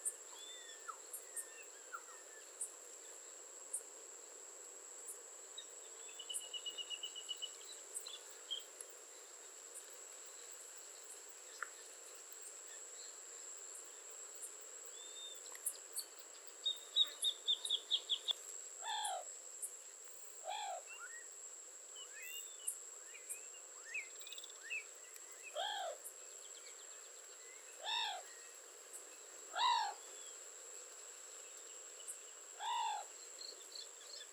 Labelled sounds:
Azure Gallinule (Porphyrio flavirostris)